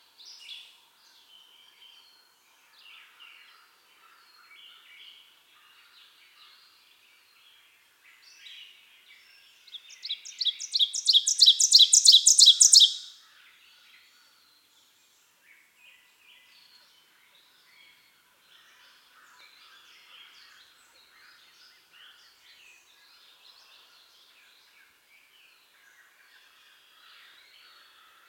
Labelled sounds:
Ovenbird (Seiurus aurocapilla)
- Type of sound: song